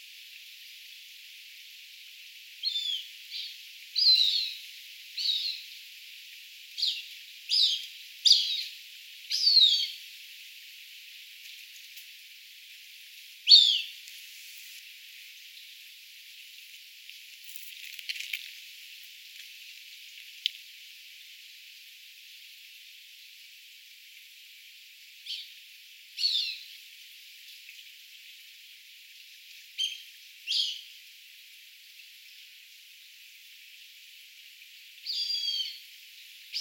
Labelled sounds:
Cooper's Hawk (Accipiter cooperii)
- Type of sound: call